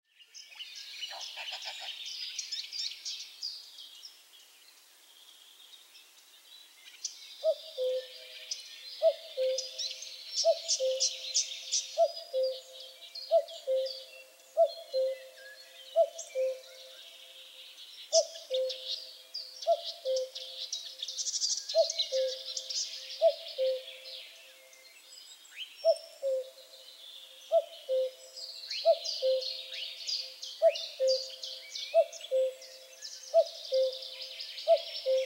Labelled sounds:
Common Cuckoo (Cuculus canorus)
- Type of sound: call, song
- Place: Lümanda vald, Saaremaa, Estonia
- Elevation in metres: 0
- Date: 2017-06-04 09:33